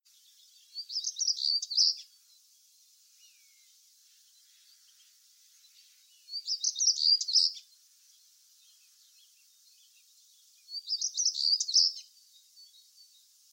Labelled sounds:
European Stonechat (Saxicola rubicola)
- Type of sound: song
- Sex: male
- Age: adult
- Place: Kupina, Općina Oprisavci, Brodsko-posavska županija, Croatia
- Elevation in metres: 80
- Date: 2021-04-02 10:00